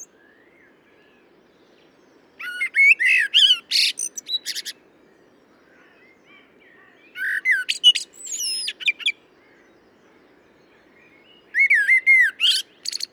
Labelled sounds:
Common Blackbird (Turdus merula)
- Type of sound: song